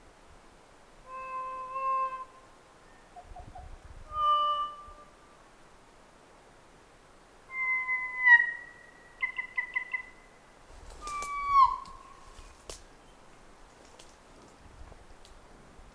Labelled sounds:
North Island Kokako (Callaeas wilsoni)